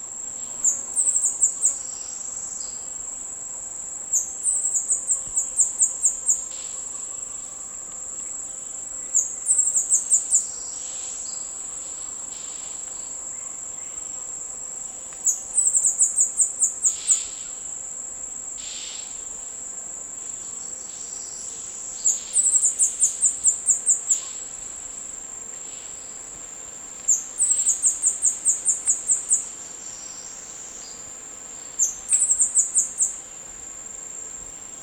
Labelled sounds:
White-chinned Sapphire (Chlorestes cyanus)
- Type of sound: song